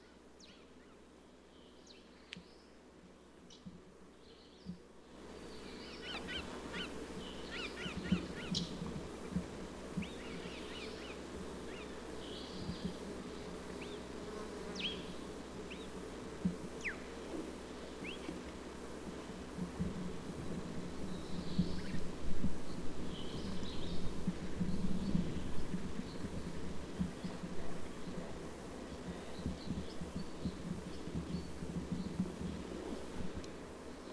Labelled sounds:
Asian Crimson-winged Finch (Rhodopechys sanguineus)
- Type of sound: call